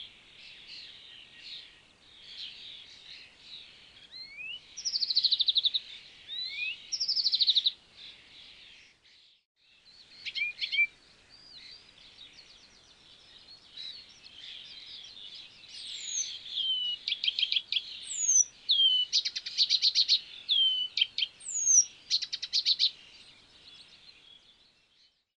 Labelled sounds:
Blyth's Reed Warbler (Acrocephalus dumetorum)
- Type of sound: song